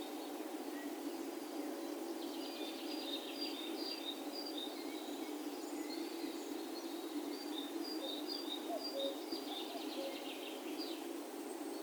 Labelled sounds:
European Robin (Erithacus rubecula)
- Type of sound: song